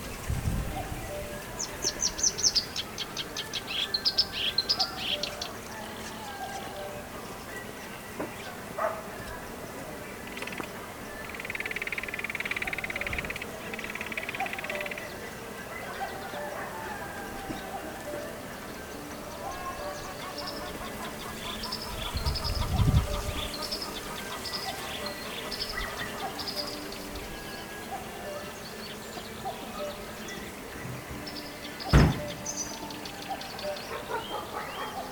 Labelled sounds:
Black-browed Reed Warbler (Acrocephalus bistrigiceps)
- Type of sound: song